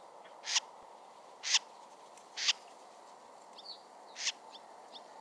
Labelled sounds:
Common Snipe (Gallinago gallinago)
- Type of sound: flight call
- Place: Degernäs, Umeå, Västerbottens län, Sweden
- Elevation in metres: 10
- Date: 2018-08-27 07:00